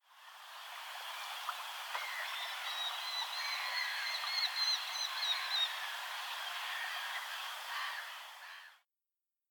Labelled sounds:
Eurasian Hobby (Falco subbuteo)
- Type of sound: flight call
- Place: Hällögern; Västerbotten, Sweden
- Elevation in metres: 0
- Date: 2020-07-19 03:30